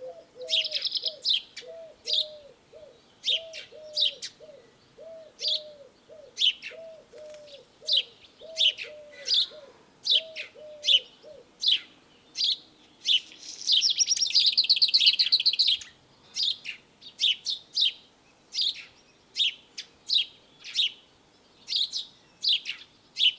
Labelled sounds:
House Sparrow (Passer domesticus)
- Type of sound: call